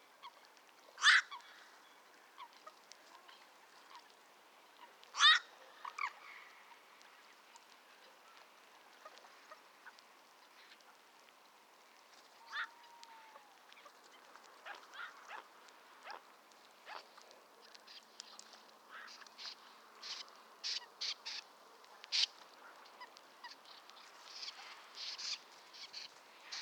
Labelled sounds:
Common Snipe (Gallinago gallinago)